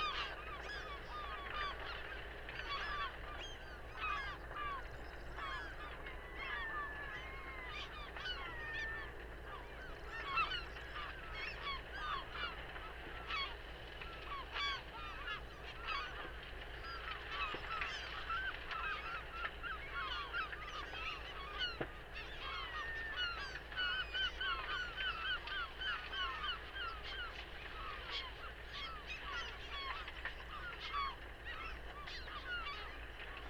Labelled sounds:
European Herring Gull (Larus argentatus)